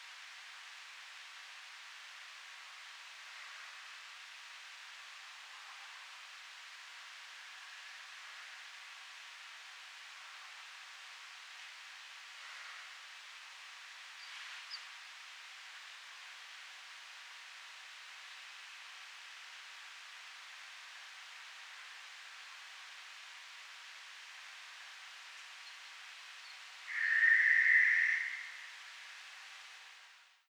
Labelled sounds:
Western Barn Owl (Tyto alba)
- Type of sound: nocturnal flight call